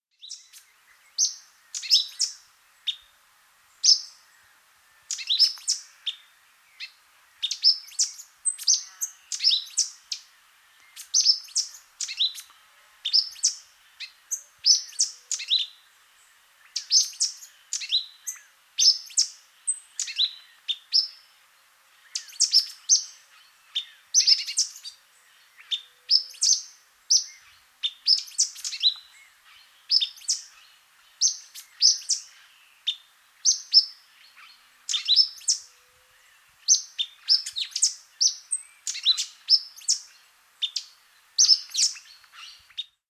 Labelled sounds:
White-vented Euphonia (Euphonia minuta)
- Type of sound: song
- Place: Morro de Calzada, San Martín, Peru
- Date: 2008-01-01 09:45
- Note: ID certainty 100%. (Archiv. tape 524 side A track 104 seq. A)